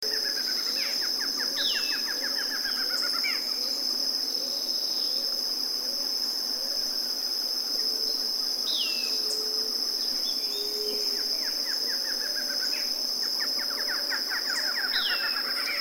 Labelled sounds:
Greenish Elaenia (Myiopagis viridicata)
- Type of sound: song
- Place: Boraceia, Boracéia, São Paulo, Brazil
- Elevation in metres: 480
- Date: 2017-01-26 07:00
- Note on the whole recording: FCF 1921